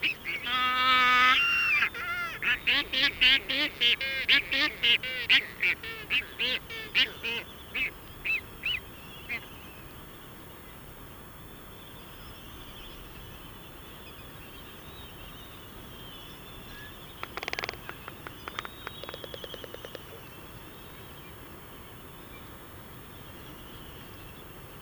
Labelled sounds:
Black-footed Albatross (Phoebastria nigripes)